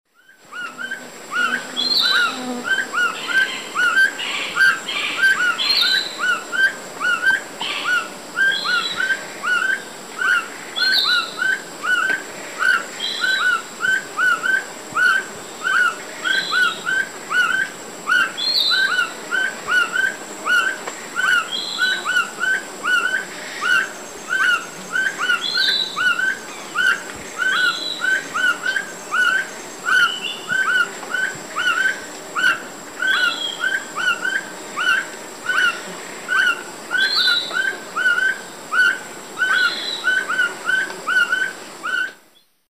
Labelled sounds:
Black Bushbird (Neoctantes niger)
- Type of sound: duet
- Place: Orellana: Right (s) bank Río Napo opposite 'La Selva Lodge' and 'Sacha Lodge', Ecuador
- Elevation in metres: 235